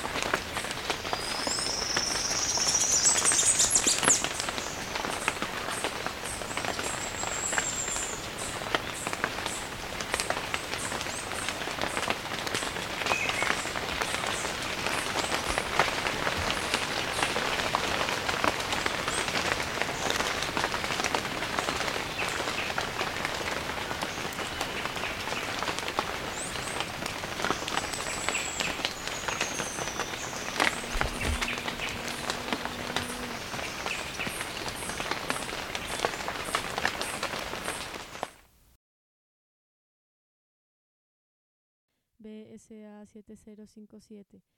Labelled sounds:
Three-striped Warbler (Basileuterus tristriatus)